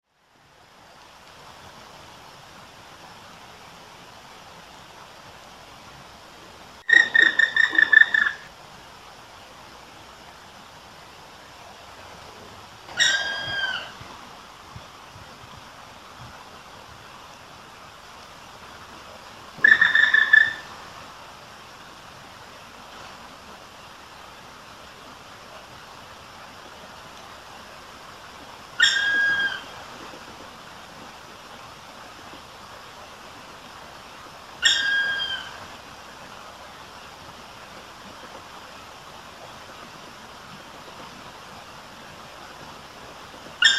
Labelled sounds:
Black Woodpecker (Dryocopus martius)
- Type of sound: call, flight call
- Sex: female
- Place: Lippitte, Strelcha, Pazardzhik Province, Bulgaria
- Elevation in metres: 480
- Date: 2015-11-07 15:57